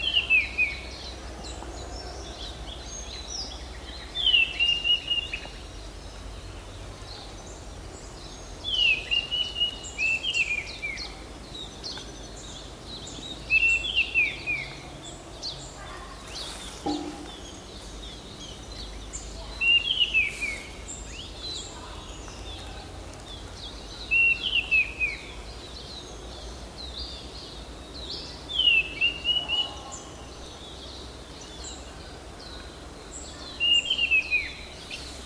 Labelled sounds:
Orange-sided Thrush (Geokichla peronii)
- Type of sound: song